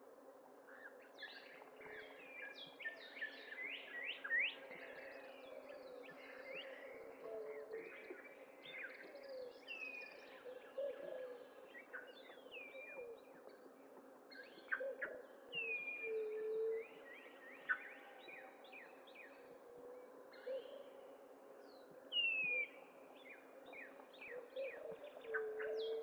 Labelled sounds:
Russet-crowned Motmot (Momotus mexicanus)
- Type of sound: call